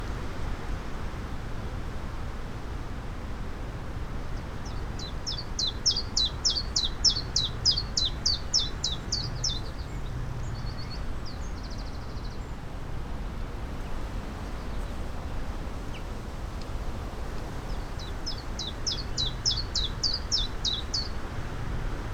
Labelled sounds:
Common Chiffchaff (Phylloscopus collybita)
- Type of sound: bill snaps, call, song
- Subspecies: collybita
- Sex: male
- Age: adult
- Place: Ryedale District, (near Helperthorpe), North Yorkshire, England, United Kingdom
- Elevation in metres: 80
- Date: 2022-05-27 05:15
- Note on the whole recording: Chiffchaff song ... call ... xlr SASS pointing skywards on tripod to Zoom H5 ... unattended time edited from extended recording ... very windy ... male and female present ... dog and cyclist